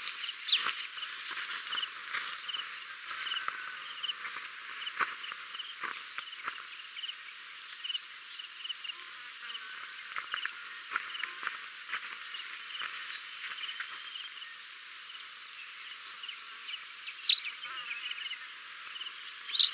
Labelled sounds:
Plain-backed Pipit (Anthus leucophrys)